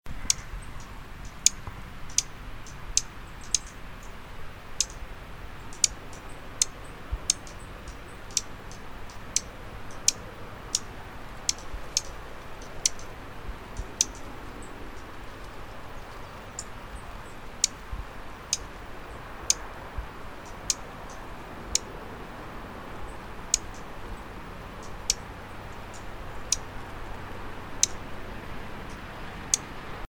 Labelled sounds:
Dark-eyed Junco (Junco hyemalis)
- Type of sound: alarm call
- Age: nestling
- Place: Cowichan Lake, Vancouver Island, BC, Canada
- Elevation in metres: 350
- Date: 2012-08-02 14:30
- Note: juvenile (no gape anymore) Recorded on a Marantz PMD661 recorder using a Sennheiser ME66 microphone